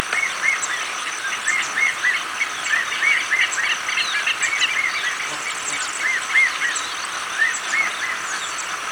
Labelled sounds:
Ornate Hawk-Eagle (Spizaetus ornatus)
- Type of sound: song
- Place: Rio do Campo, Santa Catarina, Brazil
- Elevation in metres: 600
- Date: 2011-04-03 10:01